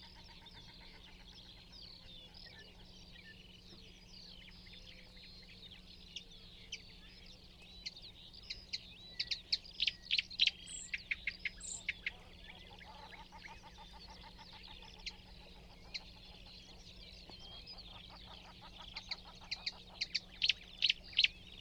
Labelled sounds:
Marsh Warbler (Acrocephalus palustris)
- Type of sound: song